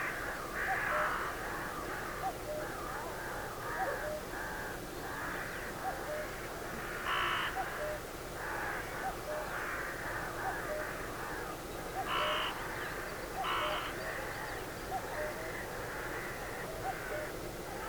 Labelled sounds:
Carrion Crow (Corvus corone)
- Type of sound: call